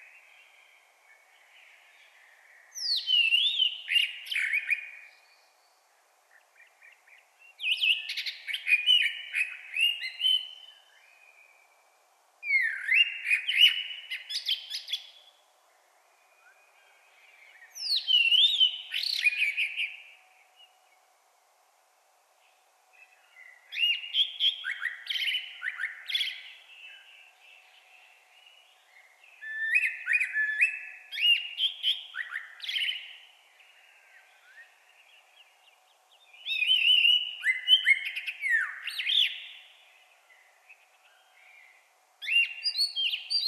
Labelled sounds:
Chinese Blackbird (Turdus mandarinus)